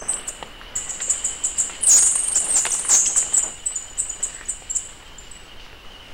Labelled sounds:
Blue-winged Mountain Tanager (Anisognathus somptuosus)
- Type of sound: call
- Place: Sierra de Aroa, Yaracuy 1400 -, Venezuela
- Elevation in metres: 1650
- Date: 2003-07-24 09:00